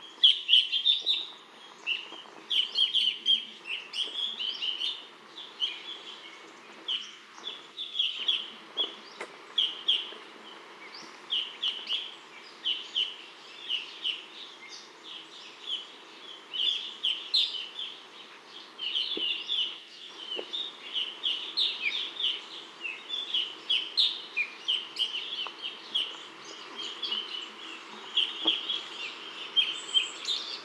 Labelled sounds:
Square-tailed Bulbul (Hypsipetes ganeesa)